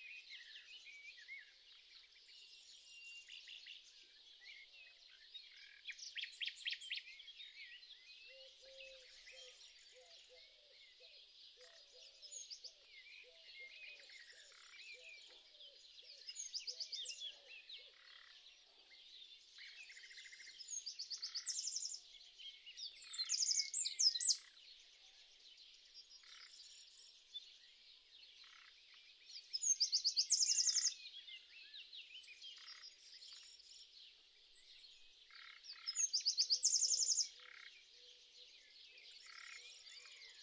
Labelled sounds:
Common Blackbird (Turdus merula)